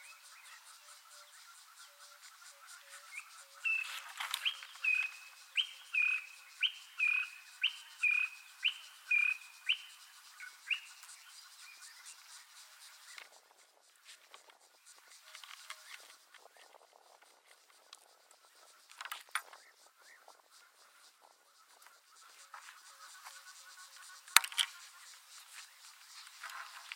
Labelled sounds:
Greater Honeyguide (Indicator indicator)
- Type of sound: call